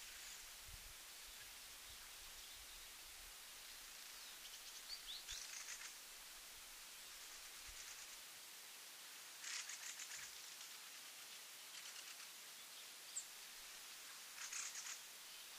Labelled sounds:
Mistle Thrush (Turdus viscivorus)